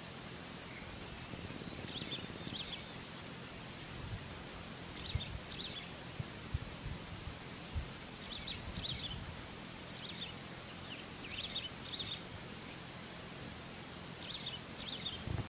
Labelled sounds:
Grey Honeyeater (Conopophila whitei)
- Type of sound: call